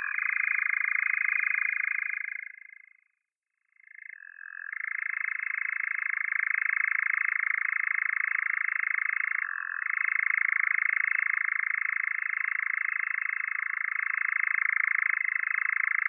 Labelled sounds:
European Nightjar (Caprimulgus europaeus)
- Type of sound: song